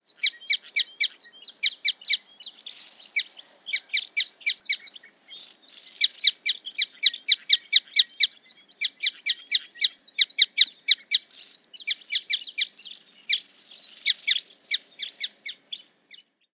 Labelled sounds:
Red Crossbill (Loxia curvirostra)
- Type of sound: call, song, excitement call, wing flutter
- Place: Åsmyran, Umeå, Västerbottens län, Sweden
- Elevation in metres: 50
- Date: 2022-01-10 09:00